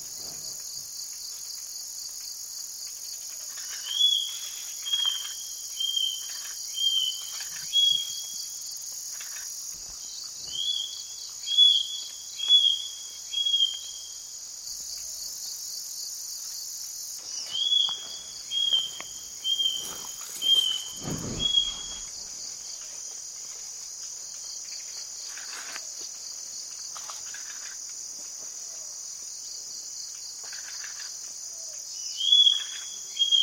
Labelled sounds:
Variable Goshawk (Accipiter hiogaster)